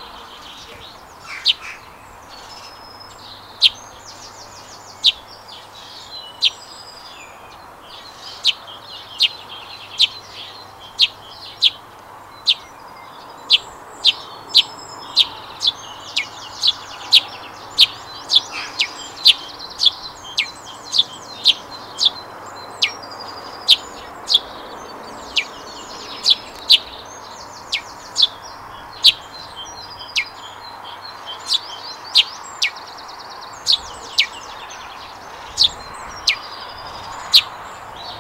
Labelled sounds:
Eurasian Tree Sparrow (Passer montanus)
- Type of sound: call